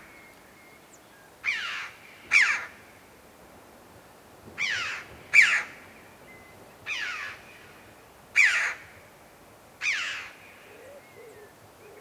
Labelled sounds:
Red-billed Chough (Pyrrhocorax pyrrhocorax)
- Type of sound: call